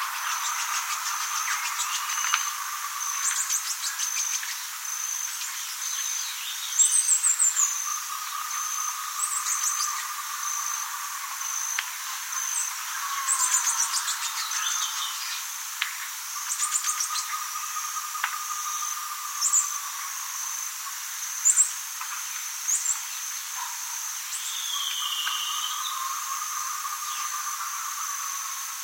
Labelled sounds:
Rufous-breasted Hermit (Glaucis hirsutus)
- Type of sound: call, song
- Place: Reserva Natural La Montaña del Ocaso, Quimbaya, Quindío, Colombia
- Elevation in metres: 1000
- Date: 2010-04-25 07:30